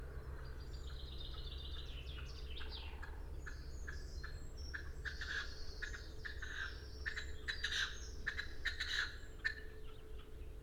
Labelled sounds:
Red-legged Partridge (Alectoris rufa)
- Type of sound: call
- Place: Ryedale District (near West Lutton), North Yorkshire, England, United Kingdom
- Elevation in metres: 100
- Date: 2016-03-07 07:01
- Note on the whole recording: Red-legged partridge territorial call ..? not filtered ... parabolic ... background noise